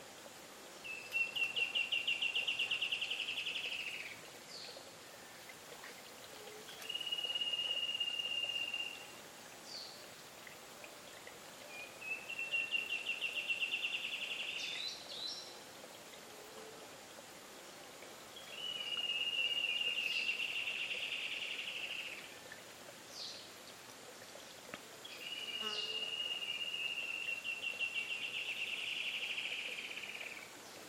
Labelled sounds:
Pygmy Antwren (Myrmotherula brachyura)
- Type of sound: song
- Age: adult
- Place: Sinop, Mato Grosso, Estrada Clotilde2 Brejo, Brazil
- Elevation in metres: 360
- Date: 2023-02-19 11:12
- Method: in the hand